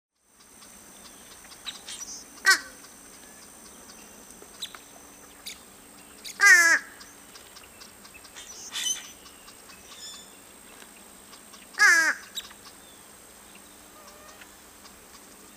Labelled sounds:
Fish Crow (Corvus ossifragus)
- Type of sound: call
- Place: Viera Wetlands, Florida, United States
- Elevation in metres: 10
- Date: 2016-12-04 09:10
- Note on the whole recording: lone bird perched on dead tree over marsh